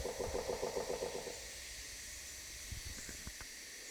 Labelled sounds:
Ashy Woodpecker (Mulleripicus fulvus)
- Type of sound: drumming
- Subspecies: fulvus
- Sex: male
- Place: Tangkoko Nature Reserve, Sulawesi, Indonesia
- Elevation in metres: 10
- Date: 2017-09-14 07:50
- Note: Subdued drum of a male, deep in forest, rather far away, but I tracked it down and saw the bird. Not sure if it was the same bird as in recording XC387649